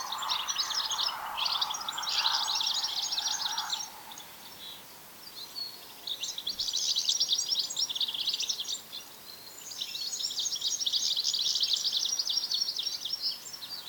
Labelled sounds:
European Goldfinch (Carduelis carduelis)
- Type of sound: song